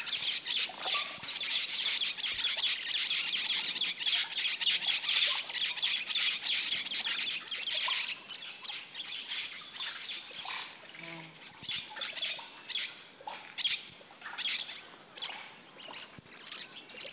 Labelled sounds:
Blue-headed Parrot (Pionus menstruus)
- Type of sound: song